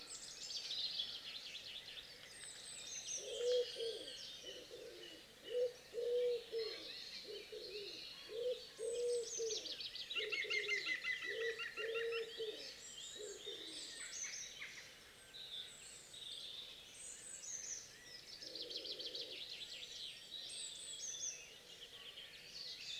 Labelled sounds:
Common Wood Pigeon (Columba palumbus)
- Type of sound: call, song
- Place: Midridge, Bath and North East Somerset, England, United Kingdom
- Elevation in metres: 170
- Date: 2021-02-27 06:54
- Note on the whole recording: Note how the bird gives the single "nest call" in between the typical verses of song. Recorded in a small copse of trees with a homemade SASS mounted on a tripod with an Olympus LS-12. Despite being a reasonable distance from a road it has required fairly heavy editing below 2000 Hz to reduce road noise